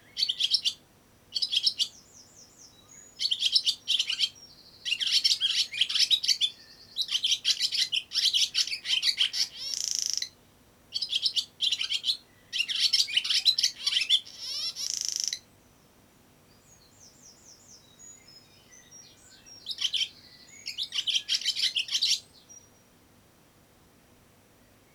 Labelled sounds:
Barn Swallow (Hirundo rustica)
- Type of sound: call